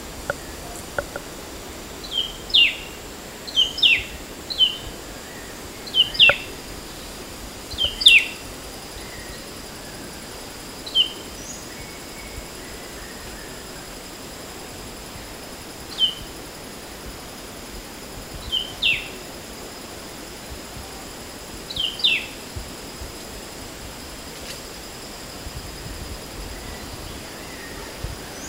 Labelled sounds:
Temminck's Babbler (Pellorneum pyrrogenys)